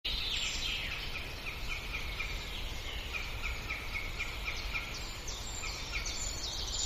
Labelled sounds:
Northern Goshawk (Accipiter gentilis)
- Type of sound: alarm call, call
- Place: Hodětín, Tábor, Jihočeský kraj, Czech Republic
- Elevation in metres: 460
- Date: 2019-05-28 04:00
- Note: habitat = wood